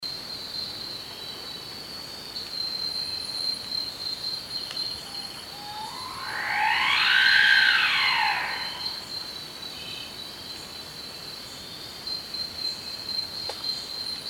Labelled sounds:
Wattled Guan (Aburria aburri)
- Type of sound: song
- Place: Napo: Napo Galeras, Ecuador
- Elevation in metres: 1175
- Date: 2005-10-02 05:00